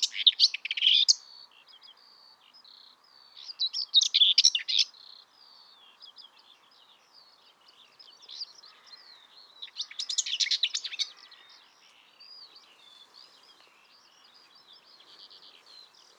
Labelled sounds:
Common Whitethroat (Curruca communis)
- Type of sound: song